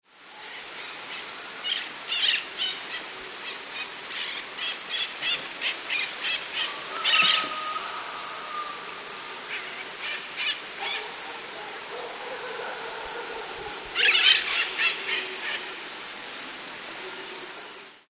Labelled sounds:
Scarlet-fronted Parakeet (Psittacara wagleri)
- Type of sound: flight call
- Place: PRN Barbas-Bremen // Circuito Turistico Sur Oriente, Pereira, Risaralda, Colombia
- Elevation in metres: 2000
- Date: 2019-02-28 08:30